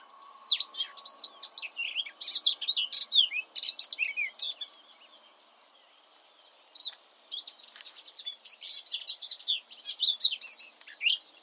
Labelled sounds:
Eurasian Blackcap (Sylvia atricapilla)
- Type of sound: song